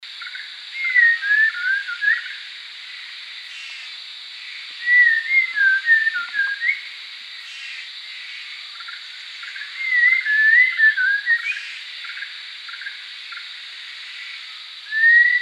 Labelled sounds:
Rufous-tailed Shama (Copsychus pyrropygus)
- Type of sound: song
- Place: Danum Valley Field Centre, Danum Valley, Sabah, Borneo, Malaysia
- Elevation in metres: 160
- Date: 2019-03-17 15:46